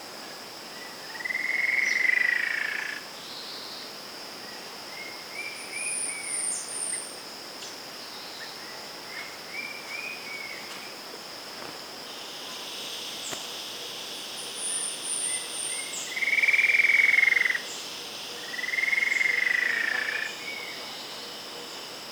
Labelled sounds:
Spot-backed Antwren (Herpsilochmus dorsimaculatus)
- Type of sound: song
- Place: Mitú Cachivera, Colombia
- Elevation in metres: 200
- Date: 2023-03-04 06:21